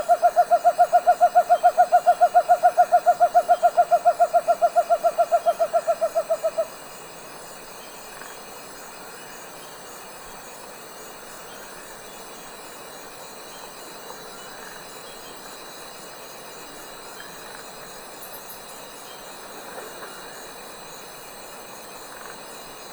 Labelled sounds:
Tawny-bellied Screech Owl (Megascops watsonii)
- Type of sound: canto